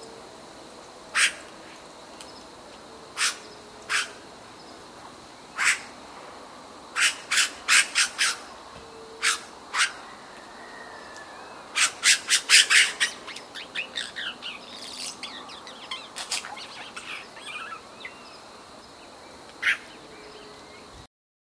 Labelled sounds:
Red-rumped Cacique (Cacicus haemorrhous)